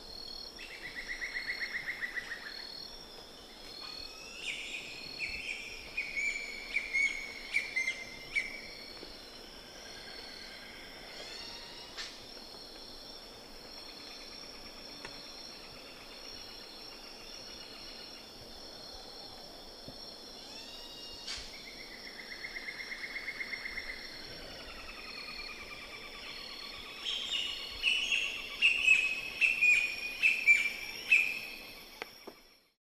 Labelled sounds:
Strong-billed Woodcreeper (Xiphocolaptes promeropirhynchus)
- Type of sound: song